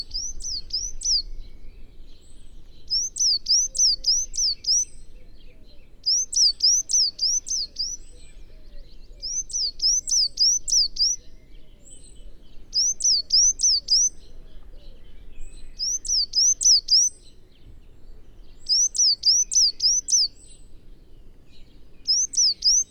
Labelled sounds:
Coal Tit (Periparus ater)
- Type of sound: song
- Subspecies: britannicus
- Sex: male
- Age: adult
- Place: Ryedale District (near Helperthorpe), North Yorkshire, England, United Kingdom
- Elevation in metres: 80
- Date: 2020-04-09 07:09
- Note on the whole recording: Coal tit song ... dpa 4060s in parabolic to MixPre3 ... not filtered ... background noise